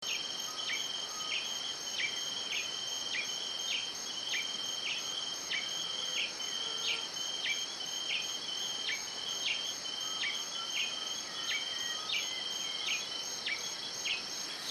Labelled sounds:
White-lined Tanager (Tachyphonus rufus)
- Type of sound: metros call, song
- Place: Porto Estrela, Mato Grosso Aproximadamente, Brazil
- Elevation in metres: 230
- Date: 2016-11-18 15:30